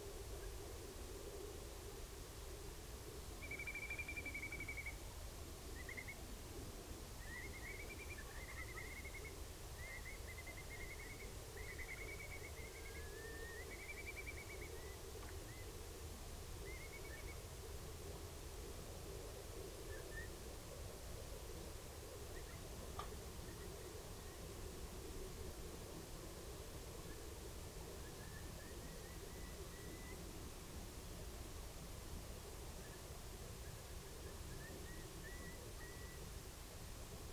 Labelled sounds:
Eurasian Whimbrel (Numenius phaeopus)